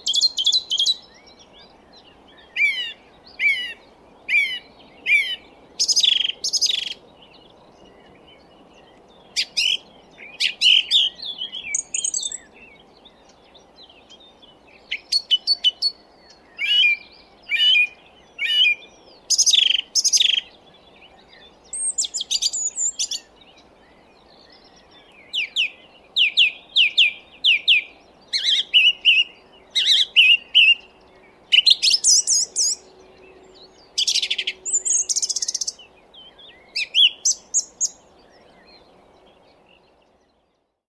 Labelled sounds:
Song Thrush (Turdus philomelos)
- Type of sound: song